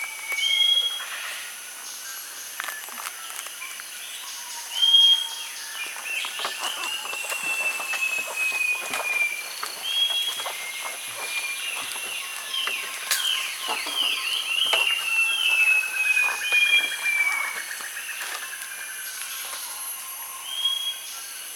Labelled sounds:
Rufous-winged Philentoma (Philentoma pyrhoptera)
- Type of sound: song
- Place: Taman Negara, Pahang, Malaysia
- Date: 2019-04-19 07:28
- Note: Blue morph